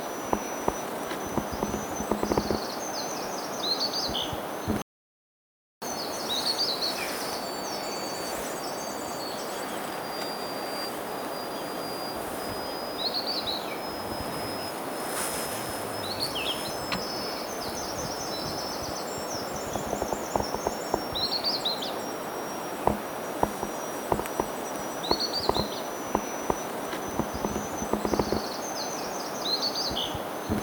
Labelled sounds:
Collared Bush Robin (Tarsiger johnstoniae)
- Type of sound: song